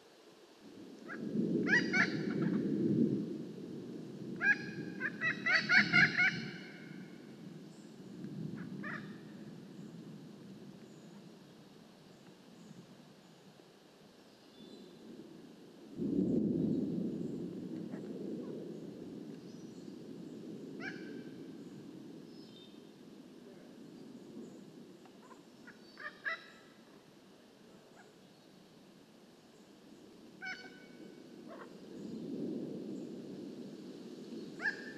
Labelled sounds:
Thick-billed Parrot (Rhynchopsitta pachyrhyncha)
- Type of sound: call